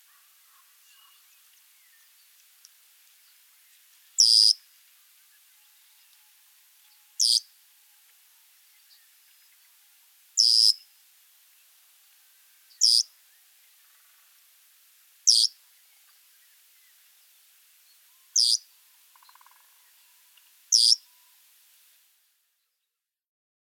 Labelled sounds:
Great Grey Shrike (Lanius excubitor)
- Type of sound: song